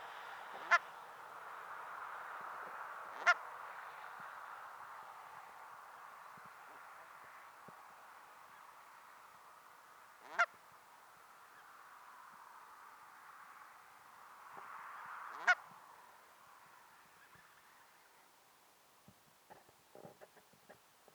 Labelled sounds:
Barnacle Goose (Branta leucopsis)